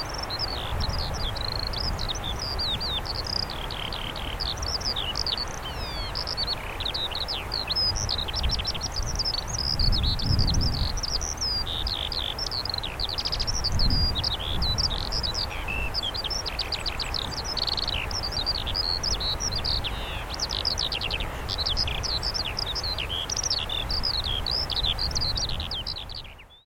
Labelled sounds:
Eurasian Skylark (Alauda arvensis)
- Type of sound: song